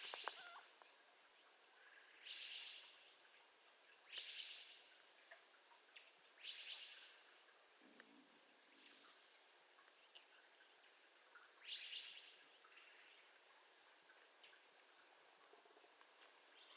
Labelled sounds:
Curve-billed Thrasher (Toxostoma curvirostre)